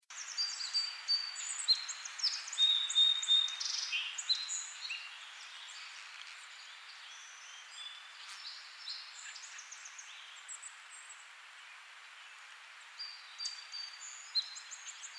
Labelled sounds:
Song Sparrow (Melospiza melodia)
- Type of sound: song
- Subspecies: heermanni
- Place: Mirror Lake, Yosemite National Park, California, United States
- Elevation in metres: 1200
- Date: 1995-07-06